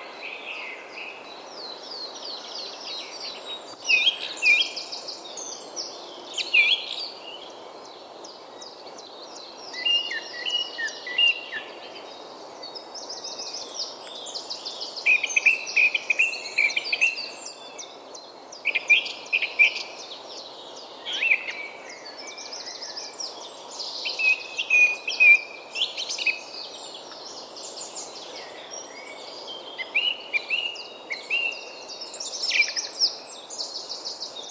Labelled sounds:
Song Thrush (Turdus philomelos)
- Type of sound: song